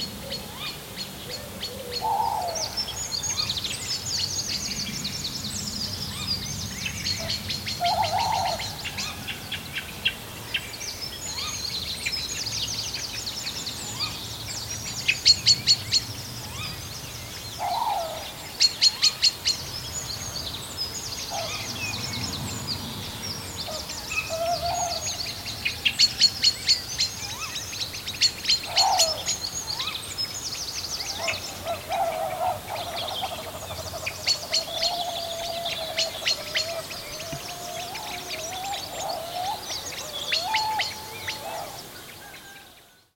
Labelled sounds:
Tawny Owl (Strix aluco)
- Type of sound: call